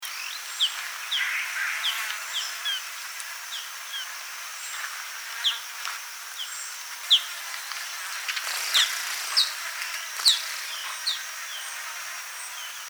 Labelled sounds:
Orange-winged Pytilia (Pytilia afra)
- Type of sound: flight call
- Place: Dzalanyama Forest Reserve, southern access road, Central Region, Malawi
- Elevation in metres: 1200
- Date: 2015-11-26 12:26
- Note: Calls on ground and after flushing off ground